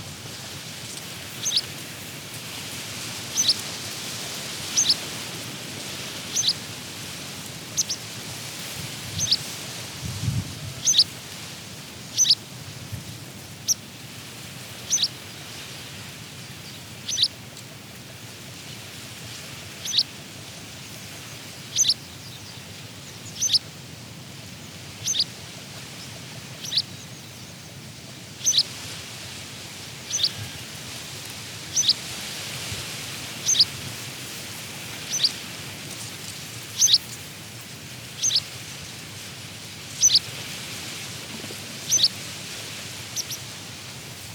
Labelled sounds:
White Wagtail (Motacilla alba)
- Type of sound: call